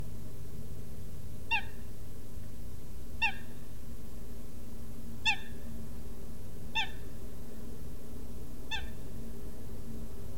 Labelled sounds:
Eurasian Coot (Fulica atra)
- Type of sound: flight call, nocturnal flight call
- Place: Great Britain (near Hunmanby), North Yorkshire, England, United Kingdom
- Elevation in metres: 60
- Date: 2020-03-25 01:28